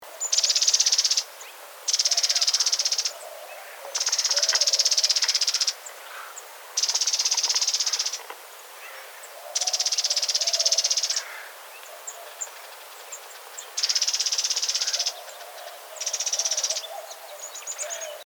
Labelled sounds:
Bridled Titmouse (Baeolophus wollweberi)
- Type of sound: song
- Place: Animas Creek, Sierra Co., New Mexico, United States
- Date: 2008-02-24 10:00